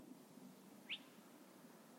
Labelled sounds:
Spotted Crake (Porzana porzana)
- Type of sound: flight call
- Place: Uden - Zuid, Netherlands
- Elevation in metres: 10
- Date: 2018-03-15 03:06
- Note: During recording of migrating birds in the night of 14 and 15 March 2018. High density of migrating birds as measured by radars nearby (Herwijnen) coincided with high numbers of migrating and calling Redwing, Song Thrushes. All of a sudden this sound could be heard in the recording. Remarkably loud and clear. The recording was made from the roof top of the house with the Sennheiser ME 67 pointing northward